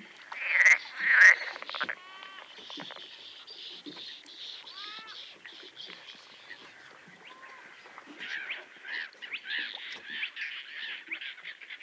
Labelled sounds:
Spotted Crake (Porzana porzana)
- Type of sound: song